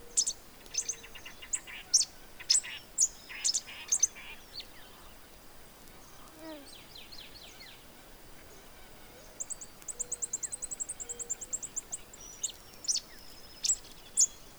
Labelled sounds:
Botteri's Sparrow (Peucaea botterii)
- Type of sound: song